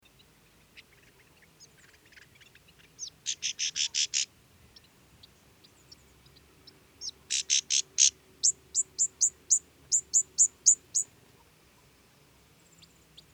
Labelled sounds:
Brown Thornbill (Acanthiza pusilla)
- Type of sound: call
- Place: Bakers Beach, Tasmania, Australia
- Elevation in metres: 10
- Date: 2020-06-24 09:30